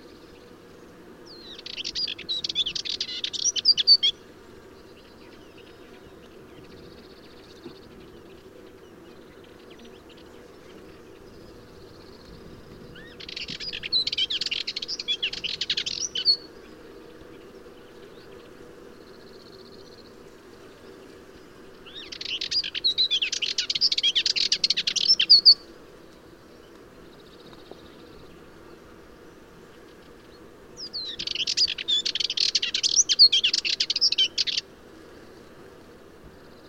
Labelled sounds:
Sardinian Warbler (Curruca melanocephala)
- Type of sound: song